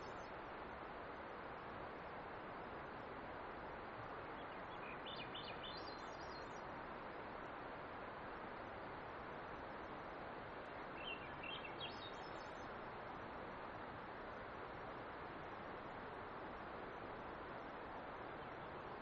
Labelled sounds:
Swainson's Thrush (Catharus ustulatus)
- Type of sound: song